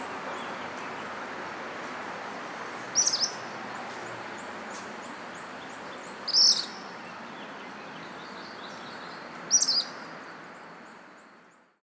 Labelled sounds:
Black Phoebe (Sayornis nigricans)